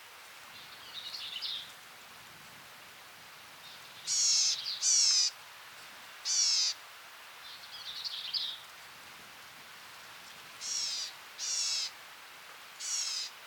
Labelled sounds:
California Gnatcatcher (Polioptila californica)
- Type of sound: call